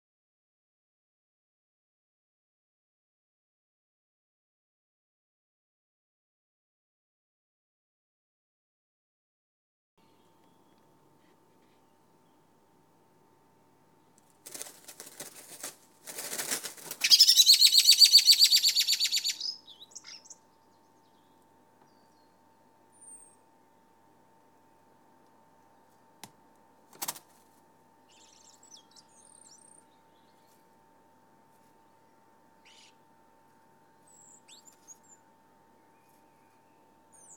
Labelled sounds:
Common Blackbird (Turdus merula)
- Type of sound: alarm call
- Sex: male
- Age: adult
- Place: Norwich, Norfolk, England, United Kingdom
- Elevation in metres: 10
- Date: 2020-04-25 20:30
- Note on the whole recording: Dispute between two male Blackbirds, both of which sought to roost in the same evergreen tree in my garden. Eventually both flushed out of the tree